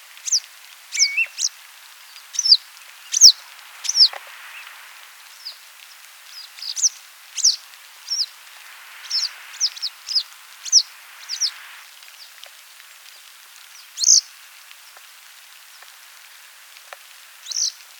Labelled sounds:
Western Yellow Wagtail (Motacilla flava)
- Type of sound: flight call
- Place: Hyères, Var, Provence-Alpes-Côte d'Azur, France
- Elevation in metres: 0
- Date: 2017-04-26 18:30